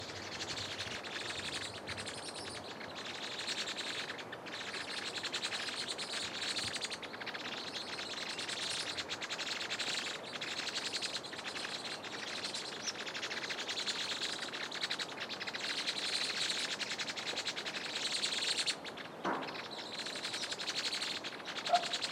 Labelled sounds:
Bronze Mannikin (Spermestes cucullata)
- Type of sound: call
- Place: Makana Local Municipality (near Grahamstown), Western District, Eastern Cape, South Africa
- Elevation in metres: 600
- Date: 2020-04-01 08:00